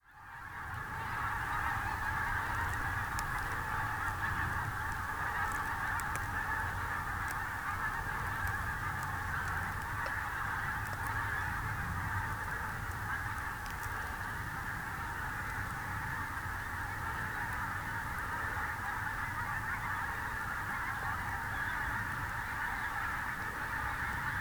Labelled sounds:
Pink-footed Goose (Anser brachyrhynchus)
- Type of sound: call, flight call
- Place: Clenchwarton Marsh, Terrington, Norfolk, United Kingdom
- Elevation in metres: 0
- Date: 2019-02-03 11:00